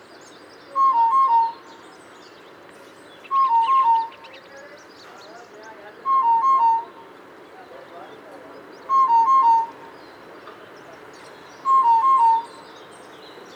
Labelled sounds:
Ethiopian Boubou (Laniarius aethiopicus)